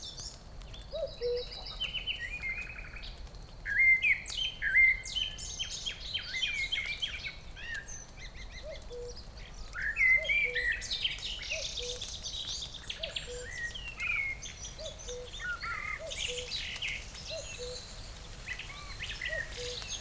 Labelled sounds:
Common Blackbird (Turdus merula)